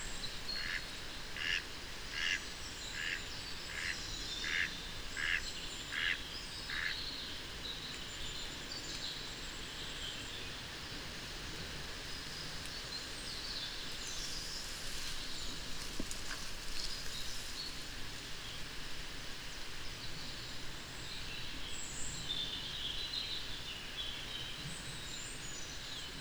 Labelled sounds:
Mallard (Anas platyrhynchos)
- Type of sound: alarm call
- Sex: male
- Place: Pampelonne, Tarn, Occitanie, France
- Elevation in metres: 320
- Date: 2020-02-29 08:36